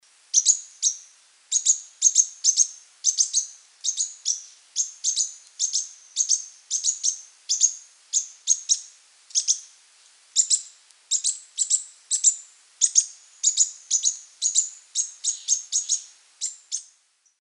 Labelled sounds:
Pallid Spinetail (Cranioleuca pallida)
- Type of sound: call
- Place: Itatiaia National Park. Rio Maromba trail, Brazil
- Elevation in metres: 1300
- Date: 1998-06-27 08:00
- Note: Tres Picos trail. Montane forest. Single bird foraging in canopy